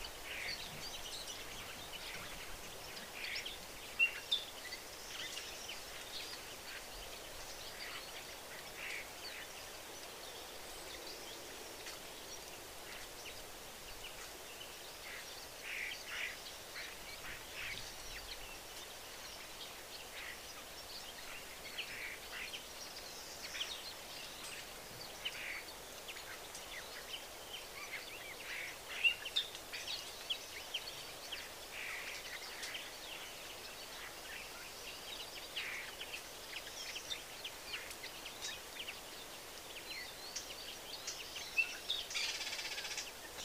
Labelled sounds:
Spotless Starling (Sturnus unicolor)
- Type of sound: call